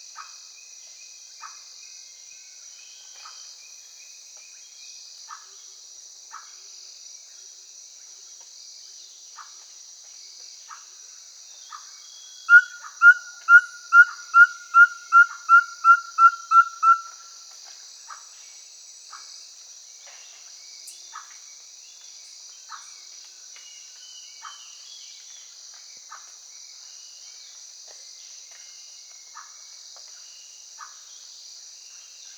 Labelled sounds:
Rusty-belted Tapaculo (Liosceles thoracicus)
- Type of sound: song